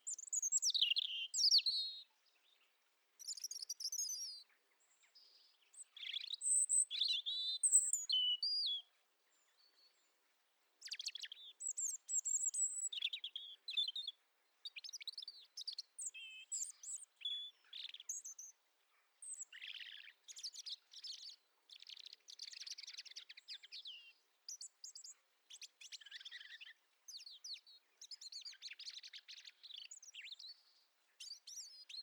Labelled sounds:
European Robin (Erithacus rubecula)